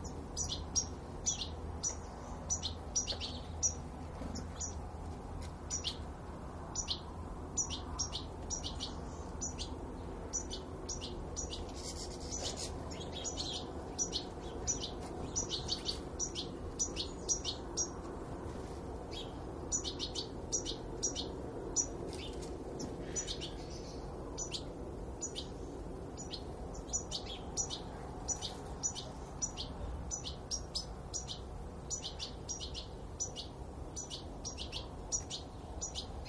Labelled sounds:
European Goldfinch (Carduelis carduelis)